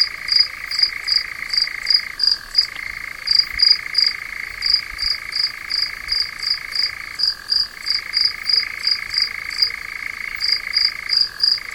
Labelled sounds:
European Nightjar (Caprimulgus europaeus)
- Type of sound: song